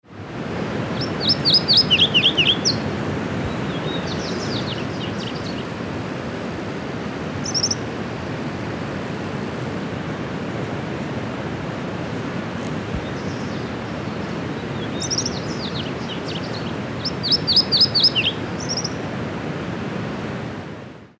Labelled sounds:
Southern Yellowthroat (Geothlypis velata)
- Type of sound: song
- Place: Jujuy: PN Calilegua: Aguas Negras, Argentina
- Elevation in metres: 600
- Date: 2000-02-08 13:20
- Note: Tape ref. B 204-220